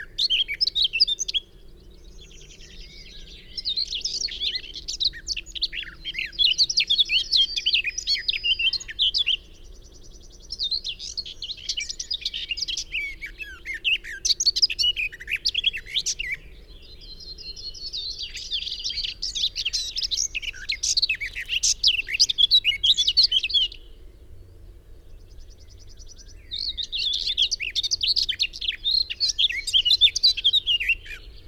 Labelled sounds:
Garden Warbler (Sylvia borin)
- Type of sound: song